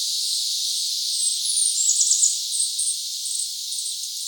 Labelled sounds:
Blackburnian Warbler (Setophaga fusca)
- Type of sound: song
- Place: Adirondack Mountains (near Wilmington), Essex County, New York, United States
- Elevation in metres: 300
- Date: 2021-06-30 08:00